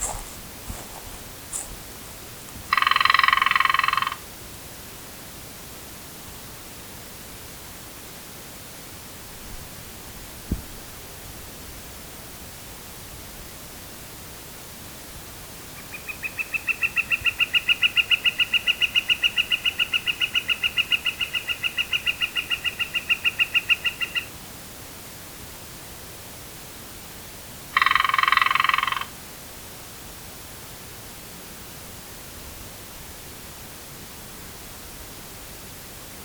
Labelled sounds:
Northern Flicker (Colaptes auratus)
- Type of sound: call, drumming
- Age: adult
- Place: Baker Meadow, Big Pine, Inyo County, California, United States
- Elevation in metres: 1300
- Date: 2021-02-26 12:00
- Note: Audio Technica ATR 6550 mic Tascam Audacity